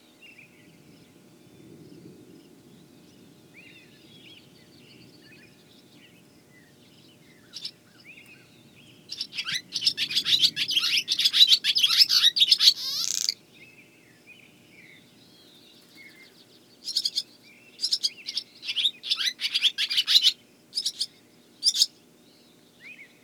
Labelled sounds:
Barn Swallow (Hirundo rustica)